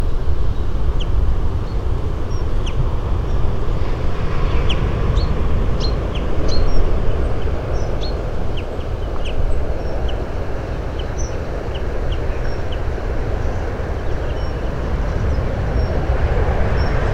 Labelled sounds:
Common Chaffinch (Fringilla coelebs)
- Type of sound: flight call
- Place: Ireland (near Tara Hill), Wexford, County Wexford, Ireland
- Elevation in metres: 240
- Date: 2021-10-29 09:00